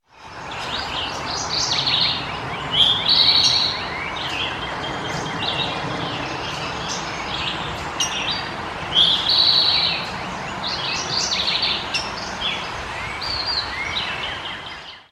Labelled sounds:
Mourning Warbler (Geothlypis philadelphia)
- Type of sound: song
- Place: Fort Washington State Park, Montgomery County, Pennsylvania, United States
- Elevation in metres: 80
- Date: 2015-05-13 08:28